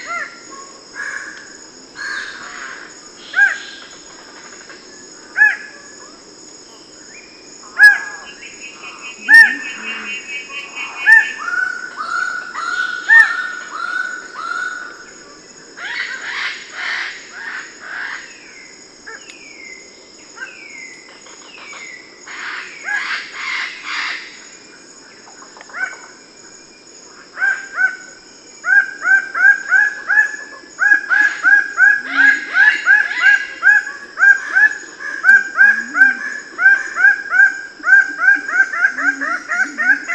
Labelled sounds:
Red Bird-of-paradise (Paradisaea rubra)
- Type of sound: display